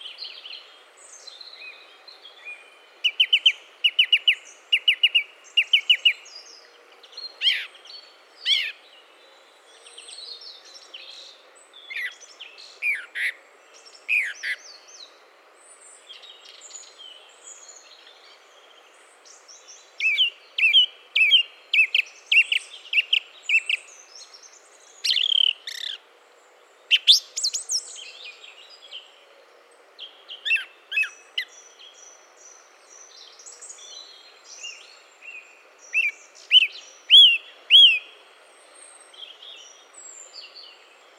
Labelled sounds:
Song Thrush (Turdus philomelos)
- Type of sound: song